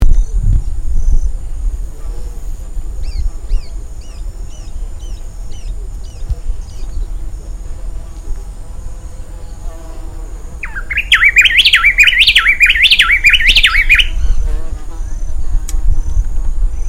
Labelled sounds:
Buff-breasted Wren (Cantorchilus leucotis)
- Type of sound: song
- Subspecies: rufiventris
- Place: Caseara, TO, Brazil
- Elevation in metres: 180
- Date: 2009-08-03 09:30